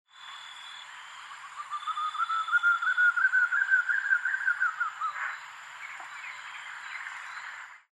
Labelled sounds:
Black Cuckoo (Cuculus clamosus)
- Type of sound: call
- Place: Tamboti Bush Lodge, Dinokeng Game Reserve, Pretoria, South Africa
- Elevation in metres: 1100
- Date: 2013-02-01 17:30
- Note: ID certainty 90%. Calling once at dusk